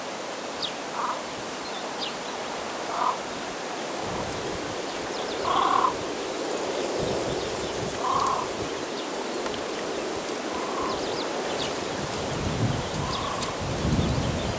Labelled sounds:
Great Crested Grebe (Podiceps cristatus)
- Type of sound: call
- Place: Campiña Sur (near Llera), Badajoz, Extremadura, Spain
- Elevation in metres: 380
- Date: 2020-06-01 14:30